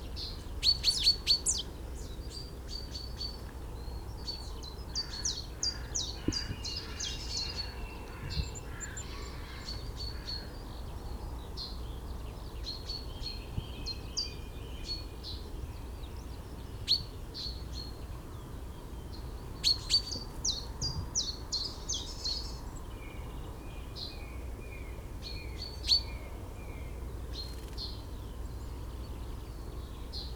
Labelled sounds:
Common Chiffchaff (Phylloscopus collybita)
- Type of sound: song